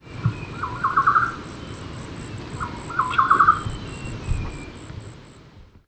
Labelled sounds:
Green Broadbill (Calyptomena viridis)
- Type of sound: song
- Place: Trial A, Ban Bang Thieo, Khao Nor Chuchi, Krabi, Thailand
- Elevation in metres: 320
- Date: 2011-12-27 06:00